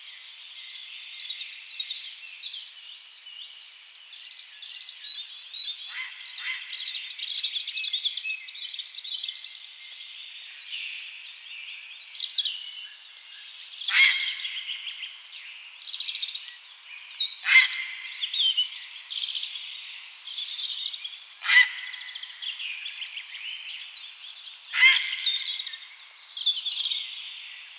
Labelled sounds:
European Robin (Erithacus rubecula)
- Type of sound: song
- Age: adult
- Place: Hagenheimer Wald Süd, Hofstetten (near Landsberg), Upper Bavaria, Bavaria, Germany
- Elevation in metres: 700
- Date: 2016-03-28 08:19
- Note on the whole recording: two Robins sing in the early spring forest - for me it sounds like a duet